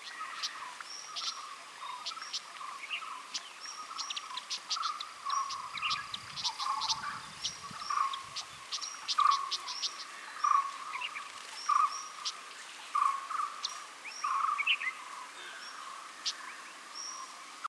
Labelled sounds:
Plain Prinia (Prinia inornata)
- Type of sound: call